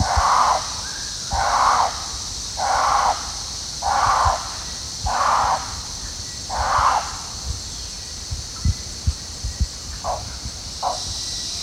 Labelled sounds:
Buff-headed Coucal (Centropus milo)